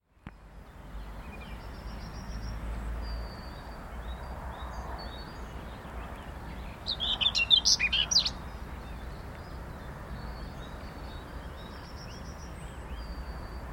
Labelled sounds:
Common Whitethroat (Curruca communis)
- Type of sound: song
- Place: Berlin, Berlin, Germany
- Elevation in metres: 70
- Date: 2008-04-30 00:00